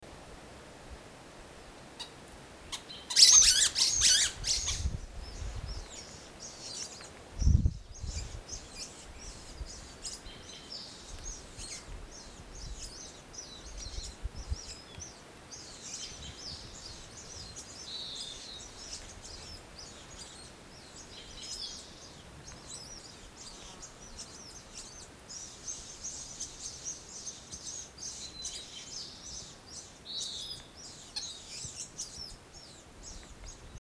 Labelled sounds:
Sulphur-bellied Flycatcher (Myiodynastes luteiventris)
- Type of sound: begging call, call
- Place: Arizona (near Green Valley), Santa Cruz County, Arizona, United States
- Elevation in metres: 2000
- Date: 2016-06-25 12:30